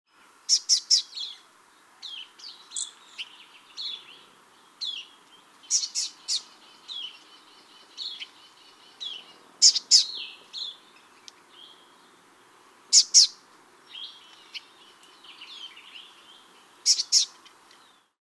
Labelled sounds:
Southern Double-collared Sunbird (Cinnyris chalybeus)
- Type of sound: call
- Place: Kirstenbosch Botanical Garden, Cape Town, Western Cape, South Africa
- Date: 2017-10-02 07:00